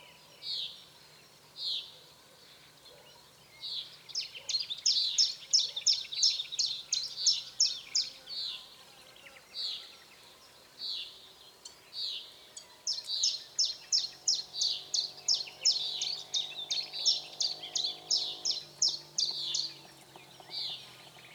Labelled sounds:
Common Chiffchaff (Phylloscopus collybita)
- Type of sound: song